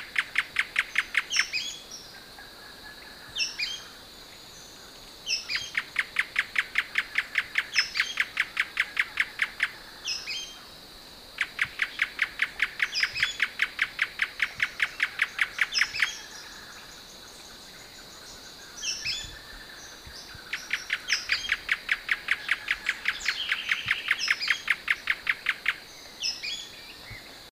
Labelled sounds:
Serra Antwren (Formicivora serrana)
- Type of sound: song